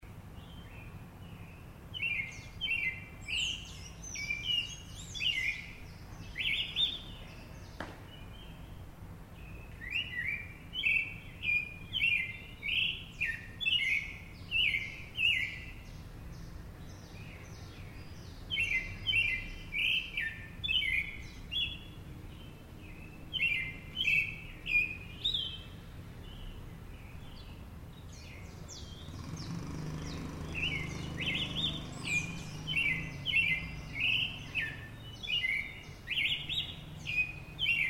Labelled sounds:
Black-billed Thrush (Turdus ignobilis)
- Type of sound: dawn song
- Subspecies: ignobilis
- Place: Medellin, Antioquia, Colombia
- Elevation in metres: 1500
- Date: 2013-09-18 04:45
- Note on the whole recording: Este individuo, y otros dos más lejos, empezaron a cantar ANTES de las 4.45am por más de una hora hasta que empezó a clariar antes de las 6.00am. Hay unos finales de frase muy chéveres que no había yo escuchao antes en 6:12, en 11:17 y en 26:44. Luego al 43:22 hay llamados de interacción de estos mismos individuos. En el 42:33 empiezan a cantar los Bichofués (Pitangus sulphuratus) en el fondo, y luego en el 45:00 empiezan los llamados de interacción que escucho casi que exclusivamente al amanecer (en Medellín pues). En 6:30 y en 8:00 hay llamados de murciélagos, y luego en 19:14 el ruido de sus alas pasando muy cerca del micrófono... vi unos 6 individuos al mismo tiempo. En el 28:27 está el guequito introducido Lepidodactylus lugubris ~~~~~~~ This individual bird and at least 2 others, started dawn-singing BEFORE 4.45 AM and it lasted MORE than one full hour until it got lighter just before 6.00 AM There is a very neat ending of some phrases I had never heard before ie. at 6:12, at 11:17, and also at 26:44. Then, at 43:22 you start hearing interaction calls from these very same individuals. At 42:33 you can hear the first Great Kiskadees calling in the background, and by 45:00 the cool bizarre interaction calls (almost always heard only at dawn -by me!) that these kiskadees make. Heavy bat calling at 6:30 and at 8:00, plus bats' wings VERY close to the mic at 19:14 - saw up to 6 individuals. At 28:27 you can hear the calls of the introduced Lepidodactylus lugubris Gecko